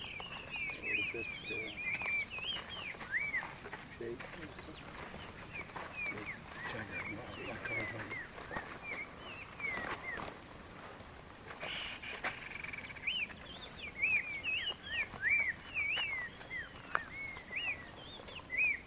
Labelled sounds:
Black-crowned Tchagra (Tchagra senegalus)
- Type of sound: alarm call, call, song
- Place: Tono Dam, Upper East Region, Ghana
- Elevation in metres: 180
- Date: 2014-04-04 17:00
- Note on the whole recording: Three birds interacting, with harsh calls, song and odd whistles